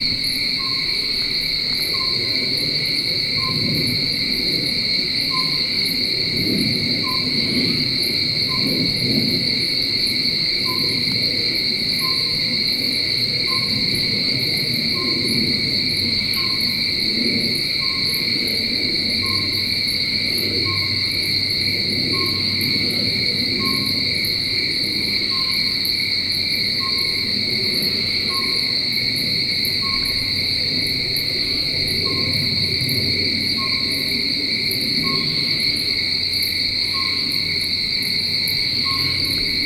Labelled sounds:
Northern Pygmy Owl (Glaucidium californicum)
- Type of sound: call
- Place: Big Santa Anita Canyon, San Gabriel Mountains, Los Angeles County, California, United States
- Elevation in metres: 600
- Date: 2018-10-12 18:36
- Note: Toots recorded deep in a canyon with white alder, coast live oak, canyon live oak, bigcone Douglas-fir, California sycamore, and bigleaf maple. Noise from loud insects and a jet is also audible. Equipment: Sony PCM-M10 recorder and a Sennheiser ME67 microphone. Edits: trimmed and normalized to -3 dB